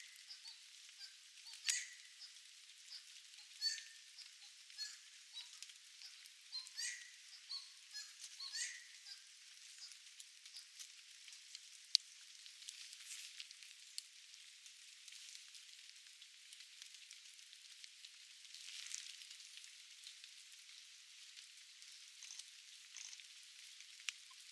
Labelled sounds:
Slaty-breasted Wood Rail (Aramides saracura)